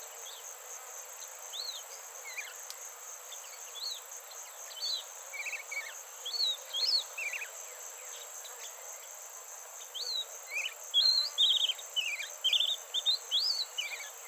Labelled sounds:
Masked Gnatcatcher (Polioptila dumicola)
- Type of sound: female song?